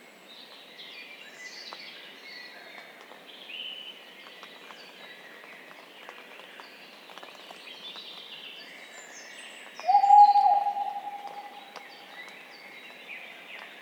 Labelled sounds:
Tawny Owl (Strix aluco)
- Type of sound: song